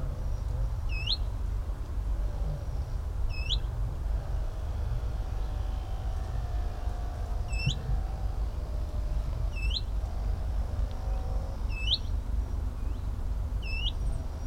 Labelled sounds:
Willow Warbler (Phylloscopus trochilus)
- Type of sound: call